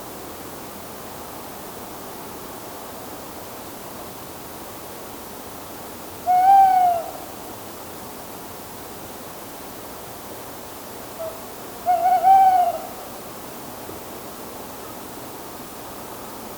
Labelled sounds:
Tawny Owl (Strix aluco)
- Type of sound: song